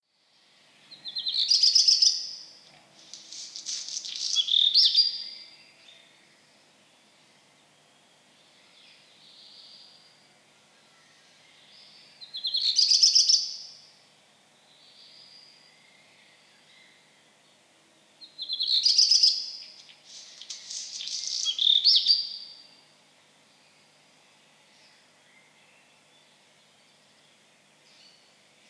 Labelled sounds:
Black Redstart (Phoenicurus ochruros)
- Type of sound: nocturnal flight call
- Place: Cordes-sur-Ciel, Tarn, Occitanie, France
- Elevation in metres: 280
- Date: 2020-04-24 06:30